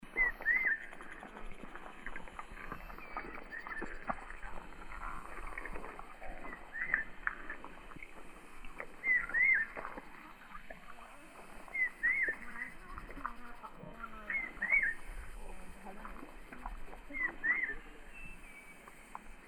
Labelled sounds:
Large Hawk-Cuckoo (Hierococcyx sparverioides)
- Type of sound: call
- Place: Chizami, Nagaland, India
- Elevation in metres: 1200
- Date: 2015-05-03 18:30